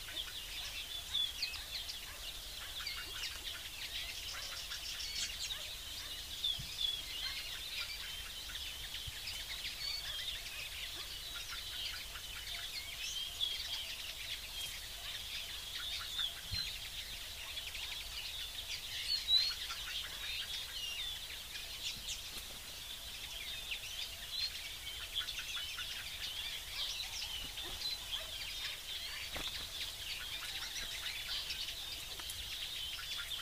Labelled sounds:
Common Linnet (Linaria cannabina)